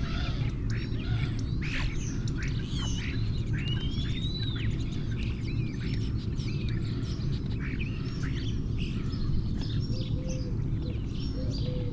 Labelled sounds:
Common Starling (Sturnus vulgaris)